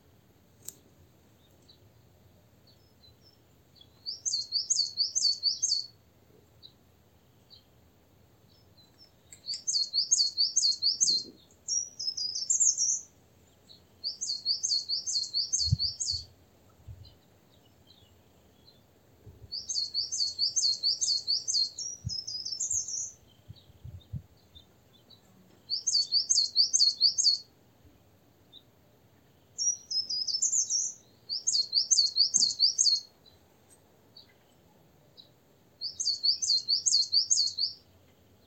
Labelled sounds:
Coal Tit (Periparus ater)
- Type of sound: song